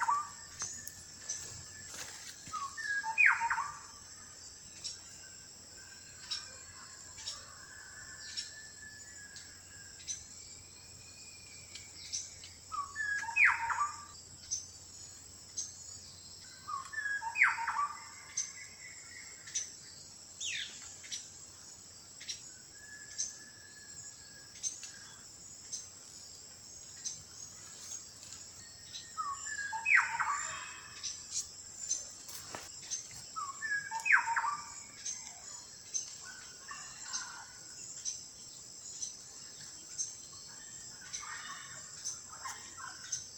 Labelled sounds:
Black-bellied Wren (Pheugopedius fasciatoventris)